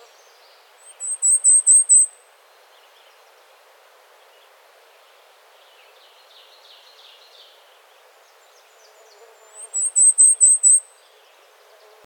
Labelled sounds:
Cape May Warbler (Setophaga tigrina)
- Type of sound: song